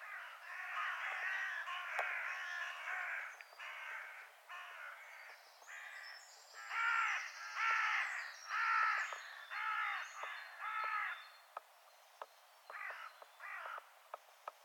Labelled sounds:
Carrion Crow (Corvus corone)
- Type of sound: flight call